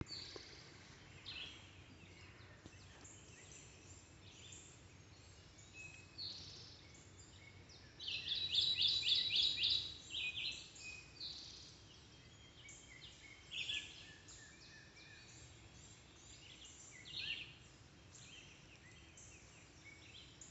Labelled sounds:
Kentucky Warbler (Geothlypis formosa)
- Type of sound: song
- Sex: male
- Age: adult
- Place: Thornwood Preserve, Greenfield, Hancock County, Indiana, United States
- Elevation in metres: 260
- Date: 2020-05-25 07:30
- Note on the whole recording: Typical song type